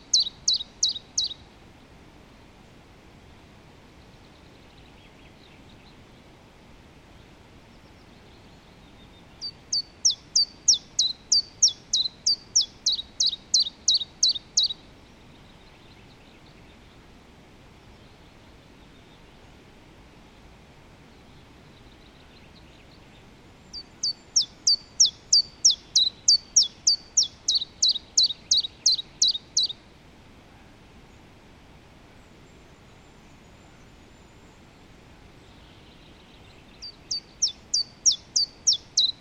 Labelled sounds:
Common Chiffchaff (Phylloscopus collybita)
- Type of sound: song